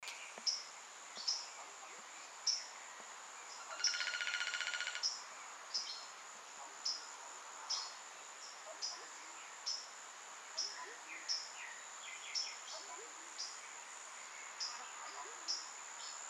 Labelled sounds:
Sunbittern (Eurypyga helias)
- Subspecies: helias
- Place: Reserva Patevaca, Arauca, Colombia
- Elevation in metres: 130
- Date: 2022-11-06 08:18